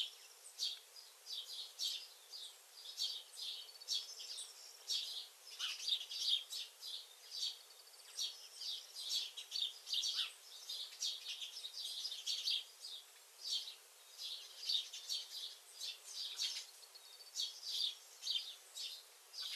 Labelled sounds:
House Sparrow (Passer domesticus)